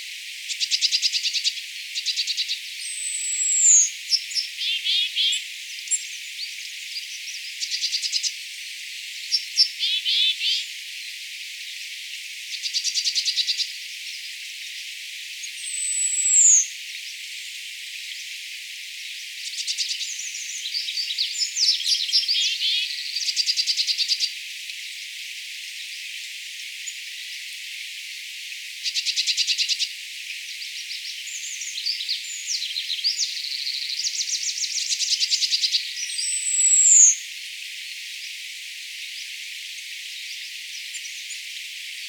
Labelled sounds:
Willow Tit (Poecile montanus)